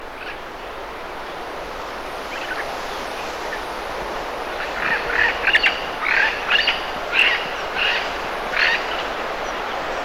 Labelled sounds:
Yellow-shouldered Amazon (Amazona barbadensis)
- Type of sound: call
- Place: Foothills of Serrania de San Luis, Falcon, Venezuela
- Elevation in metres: 50
- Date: 1997-07-06 16:00
- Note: ID certainty 100%. (Archiv. tape 60 side B track 34 seq. A)